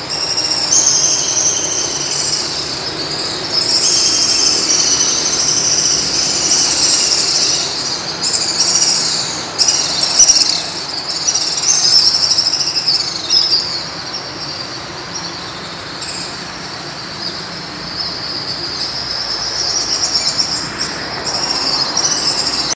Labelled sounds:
House Swift (Apus nipalensis)
- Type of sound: flight call